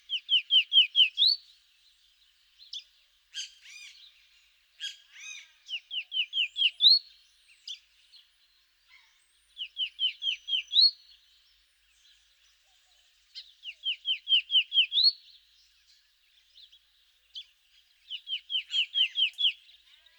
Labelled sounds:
Golden Vireo (Vireo hypochryseus)
- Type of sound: song
- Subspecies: hypochryseus
- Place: Oaxaca, San Augustin Etla, terreno de Golf, Mexico
- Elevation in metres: 1700
- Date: 2020-05-02 09:00